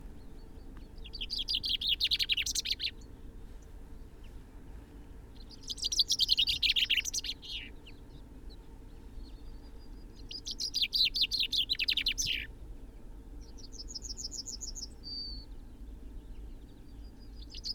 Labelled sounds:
Common Chaffinch (Fringilla coelebs)
- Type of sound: call, song
- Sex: male
- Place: Ryedale District (near Helperthorpe), North Yorkshire, England, United Kingdom
- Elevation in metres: 80
- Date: 2014-03-01 08:12